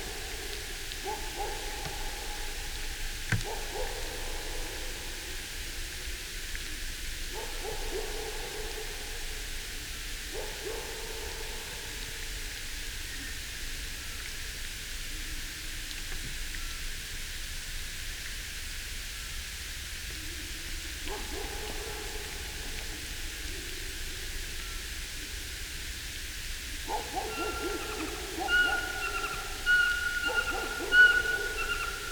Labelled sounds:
Eurasian Pygmy Owl (Glaucidium passerinum)
- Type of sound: song